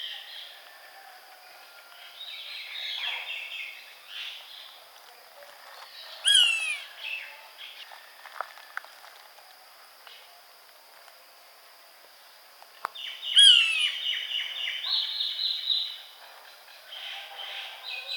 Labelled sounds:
Lesser Yellownape (Picus chlorolophus)
- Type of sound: call